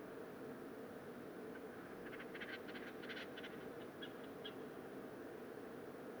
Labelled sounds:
Common Snipe (Gallinago gallinago)
- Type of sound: nocturnal flight call
- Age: adult
- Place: Hel, Powiat pucki, Pomorskie, Poland
- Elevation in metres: 0
- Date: 2023-04-18 00:00
- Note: Please id the call recorded during NFC session